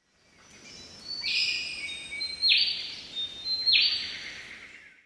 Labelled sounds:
Pilotbird (Pycnoptilus floccosus)
- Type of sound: song
- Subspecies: sandlandi
- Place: Royal National Park (near Wollongong), New South Wales, Australia
- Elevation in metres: 40
- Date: 2013-09-02 08:30
- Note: Song phrase